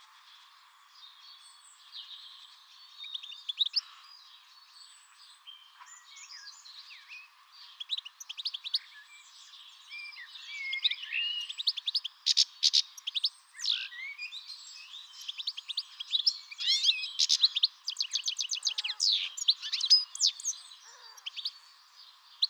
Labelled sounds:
European Goldfinch (Carduelis carduelis)